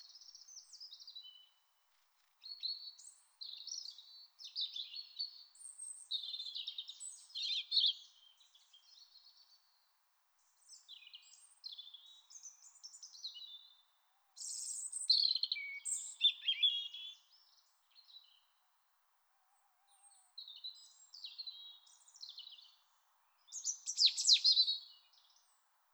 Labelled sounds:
European Robin (Erithacus rubecula)
- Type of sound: song
- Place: F44 - LA-CHAPELLE-SUR-ERDRE, center, France
- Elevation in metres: 30
- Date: 2024-01-06 07:32